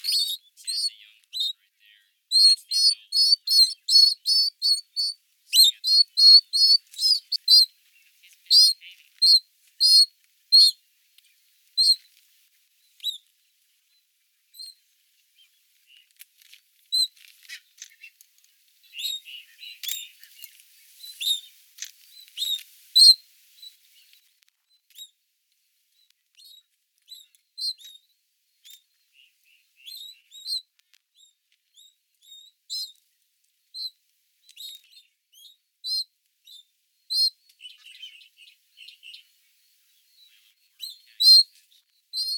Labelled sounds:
Galapagos Mockingbird (Mimus parvulus)
- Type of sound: call
- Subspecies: bauri
- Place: Isla Santa María (Floreana) (Cab. en Pto. Velasco Ibarra), San Cristobal, Islas Galápagos, Ecuador
- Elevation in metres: 50
- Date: 2023-06-19 08:30